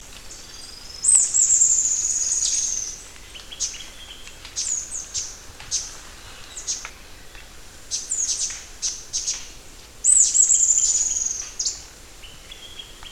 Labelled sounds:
Ashy-headed Tyrannulet (Phyllomyias cinereiceps)
- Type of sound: song
- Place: San Isidro lodge, Napo, Ecuador
- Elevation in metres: 1800
- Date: 2006-02-21 09:30
- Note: ID certainty 100%. (Archiv. tape 194 side A track 32 seq. A)